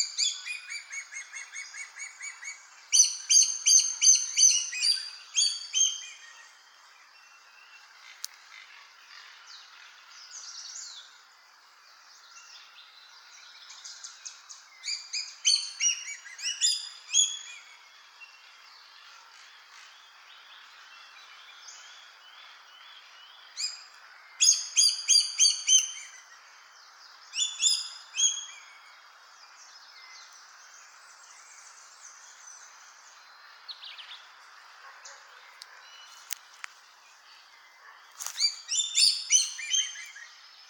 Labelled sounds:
Common Black Hawk (Buteogallus anthracinus)
- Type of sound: song